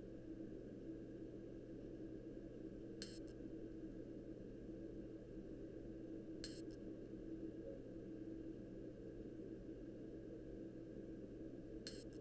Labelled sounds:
More-modest Plump Bush-cricket (Isophya modestior)
- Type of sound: calling song